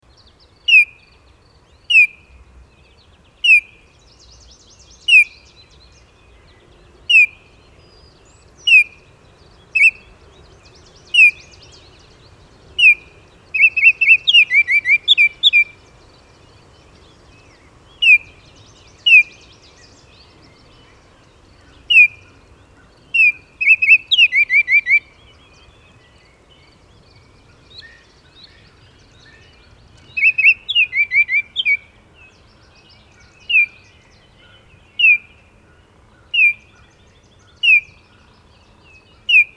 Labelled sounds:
Baltimore Oriole (Icterus galbula)
- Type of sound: call, song
- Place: Sunlight Road, Greenbrier Co., West Virginia, United States
- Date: 2010-05-04 16:00